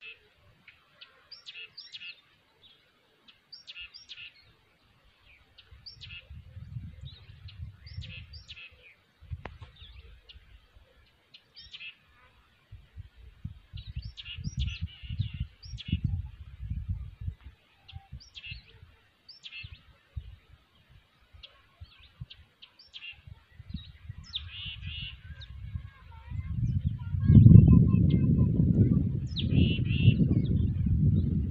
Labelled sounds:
Acacia Tit (Melaniparus thruppi)
- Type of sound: call
- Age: adult
- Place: Kuku, Loitokitok, near kuku mix secondary school, Kenya
- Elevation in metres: 1500
- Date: 2021-01-06 12:42